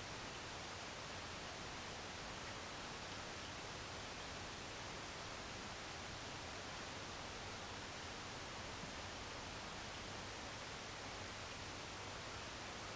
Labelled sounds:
Grey Heron (Ardea cinerea)
- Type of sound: nocturnal flight call